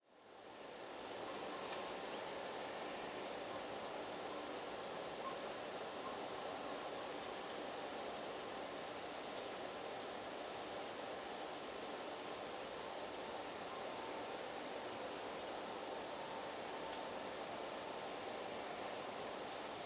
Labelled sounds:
Ortolan Bunting (Emberiza hortulana)
- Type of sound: nocturnal flight call
- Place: Tarnos, Landes, Nouvelle-Aquitaine, France
- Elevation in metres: 40
- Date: 2020-09-01 04:09
- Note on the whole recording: "tslew", "plik", "tew" calls Filters used : high pass filter : 2000 kHz - 12 dB, amplify : 15 dB, fade in, fade out